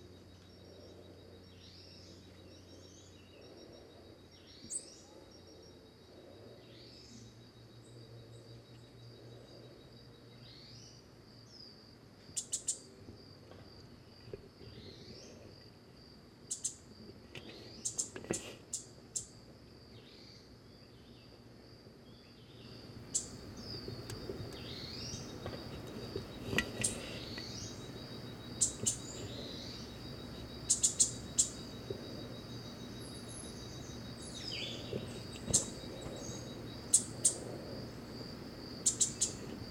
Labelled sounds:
Black-and-white Warbler (Mniotilta varia)
- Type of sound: call